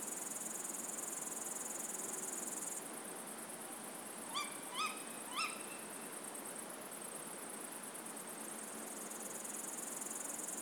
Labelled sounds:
Tawny Owl (Strix aluco)
- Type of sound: call